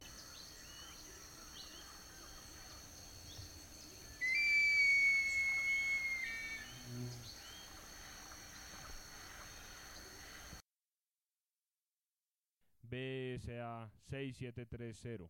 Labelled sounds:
Great Black Hawk (Buteogallus urubitinga)
- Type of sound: song
- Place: PNN Chiribiquete, Solano, Caquetá, Colombia
- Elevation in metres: 350
- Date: 2001-02-01